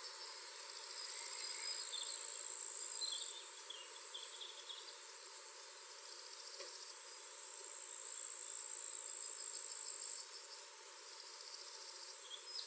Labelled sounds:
European Robin (Erithacus rubecula)
- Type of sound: song